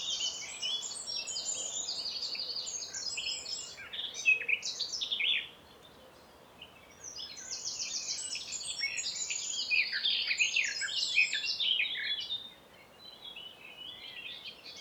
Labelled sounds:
Garden Warbler (Sylvia borin)
- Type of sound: song